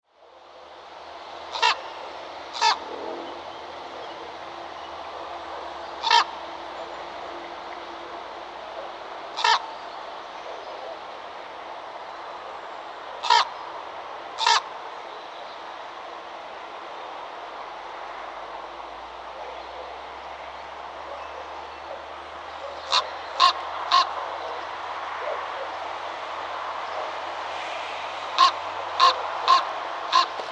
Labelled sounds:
Northern Raven (Corvus corax)
- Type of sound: call
- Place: Veiga da Cruz, Brañas de Laíño, Dodro, A Coruña, Galicia, Spain
- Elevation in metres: 0
- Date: 2023-01-21 18:00
- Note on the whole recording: Perched on a Transmission tower